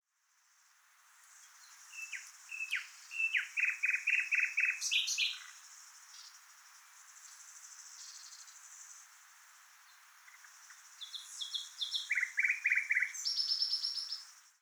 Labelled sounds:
Common Nightingale (Luscinia megarhynchos)
- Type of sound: song
- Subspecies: golzii
- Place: Miron Camp, Dashmandy, Балҷувон, Вилояти Хатлон, Tajikistan
- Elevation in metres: 2400
- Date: 2022-06-14 06:30